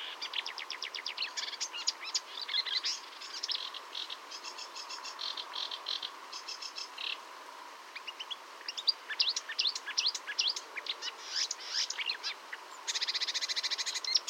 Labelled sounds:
Marsh Warbler (Acrocephalus palustris)